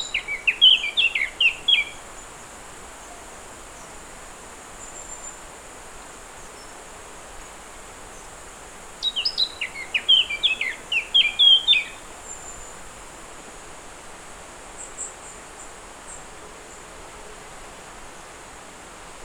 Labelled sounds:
Eurasian Blackcap (Sylvia atricapilla)
- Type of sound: song